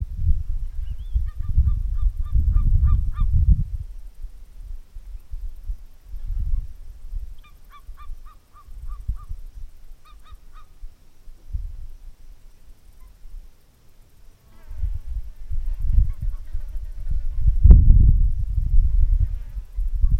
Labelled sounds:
Golden Eagle (Aquila chrysaetos)
- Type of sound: call
- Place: Tudela (near Ablitas), Navarra, Navarra, Spain
- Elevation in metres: 380
- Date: 2015-08-19 12:00